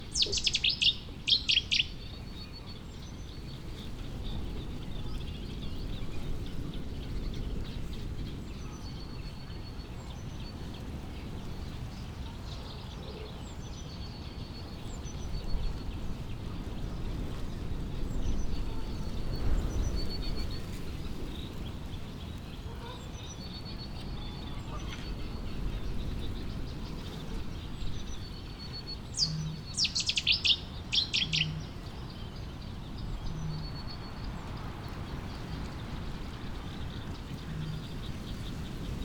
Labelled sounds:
Cetti's Warbler (Cettia cetti)
- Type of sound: song
- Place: Mendip District, (near Westhay), Somerset, England, United Kingdom
- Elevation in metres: 0
- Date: 2019-04-28 06:33
- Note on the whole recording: Cetti's warbler song ... not filtered ... pre-amped mics in a SASS ... background noise ... taken from an extended recording